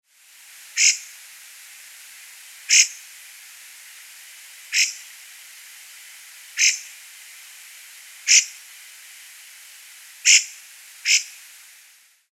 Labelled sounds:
Austral Thrush (Turdus falcklandii)
- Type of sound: call
- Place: PN Lago Puelo, Chubut, Argentina